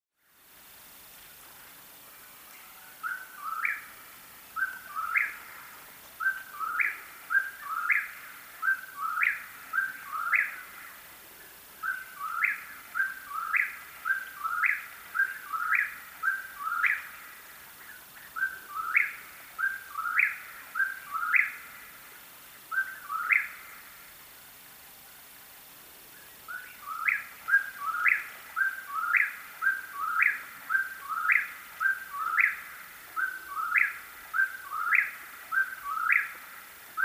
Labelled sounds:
Eastern Whip-poor-will (Antrostomus vociferus)
- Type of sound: call, song
- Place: Little Big Econ SF - Brumley Rd. Trailhead, Seminole County, Florida, United States
- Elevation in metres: 10
- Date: 2017-03-05 06:05
- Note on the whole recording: faint call at 7:34 wintering bird same bird as XC358375